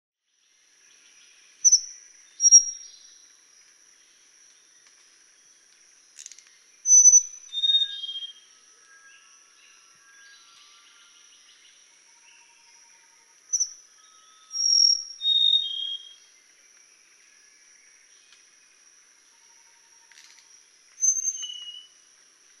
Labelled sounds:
Grey-chested Jungle Flycatcher (Cyornis umbratilis)
- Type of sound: song
- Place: Deremakot forest reserve, Sabah, Borneo, Malaysia
- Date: 2017-02-08 08:30